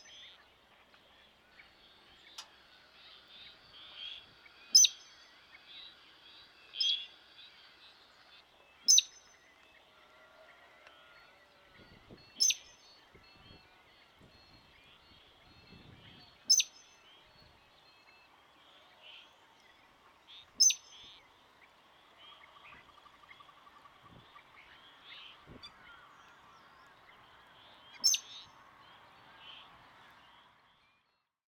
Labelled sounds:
Buff-banded Rail (Hypotaenidia philippensis)
- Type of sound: call